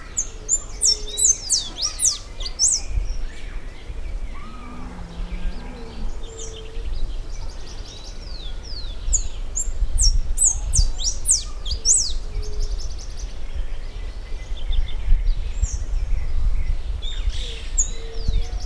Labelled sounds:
Orange-headed Tanager (Thlypopsis sordida)
- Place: Ayolas, Dep Misiones, Paraguay
- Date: 2009-10-27 14:00